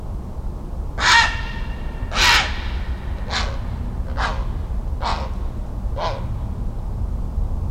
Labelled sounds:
Grey Heron (Ardea cinerea)
- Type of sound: call
- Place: Fußgängerbrücke am alten Hafen (near Eggenstein-Leopoldshafen), Karlsruhe, Baden-Württemberg, Germany
- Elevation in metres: 100
- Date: 2018-10-03 21:30